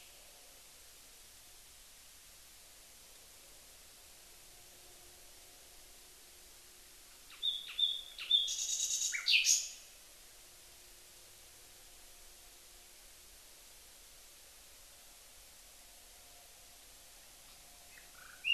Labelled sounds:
Common Nightingale (Luscinia megarhynchos)
- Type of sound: song